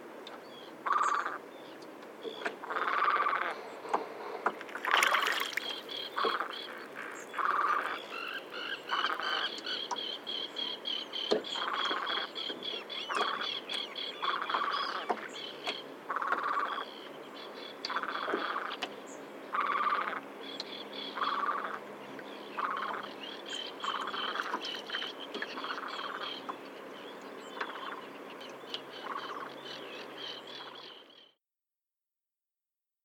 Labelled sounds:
Velvet Scoter (Melanitta fusca)
- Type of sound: call
- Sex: female
- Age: adult
- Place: Hällögern; Västerbotten, Sweden
- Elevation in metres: 0
- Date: 2020-07-28 05:30
- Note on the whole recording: Female calling